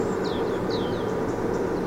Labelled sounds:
Great Tit (Parus major)
- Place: Grabels, Hérault, Occitanie, France
- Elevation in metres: 100
- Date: 2021-02-03 04:30
- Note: La double note descendante semblant résonner m'intrigue, serait ce du rougegorge?